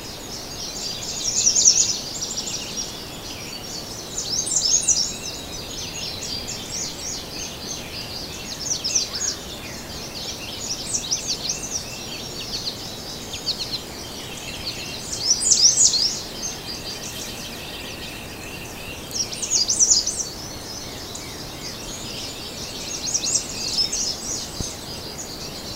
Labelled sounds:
American Redstart (Setophaga ruticilla)
- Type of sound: song